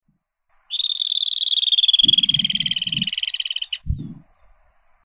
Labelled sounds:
Patagonian Canastero (Pseudasthenes patagonica)
- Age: adult
- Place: Puerto Madryn, Biedma, Chubut, Argentina
- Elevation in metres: 10
- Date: 2020-11-19 16:30